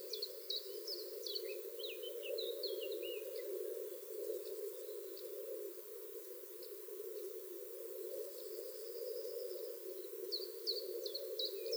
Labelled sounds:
Common Chiffchaff (Phylloscopus collybita)